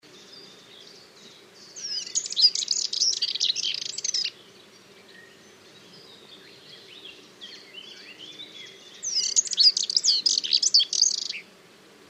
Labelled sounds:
Moltoni's Warbler (Curruca subalpina)
- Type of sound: song
- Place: Ne, Città Metropolitana di Genova, Liguria, Italy
- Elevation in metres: 650
- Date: 2019-05-25 16:30